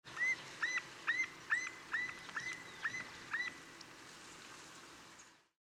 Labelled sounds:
Green-barred Woodpecker (Colaptes melanochloros)
- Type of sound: call
- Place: El Condor, Pampa de Achala, Córdoba, Argentina
- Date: 2013-10-26 07:00